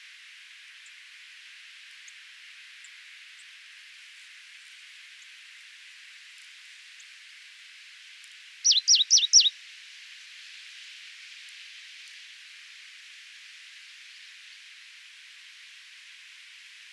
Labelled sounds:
Dusky Warbler (Phylloscopus fuscatus)
- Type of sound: song